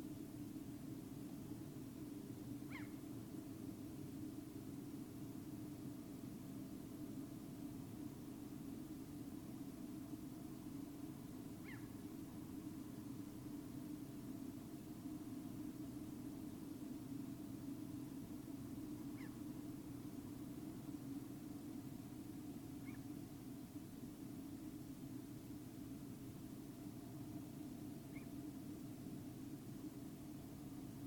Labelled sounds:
Common Gull (Larus canus)
- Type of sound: nocturnal flight call